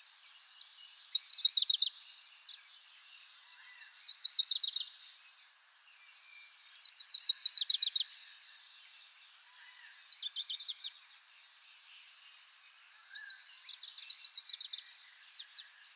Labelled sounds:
Lucy's Warbler (Leiothlypis luciae)